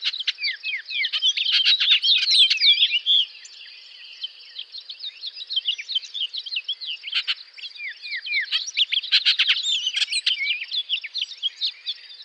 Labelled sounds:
Bullock's Oriole (Icterus bullockii)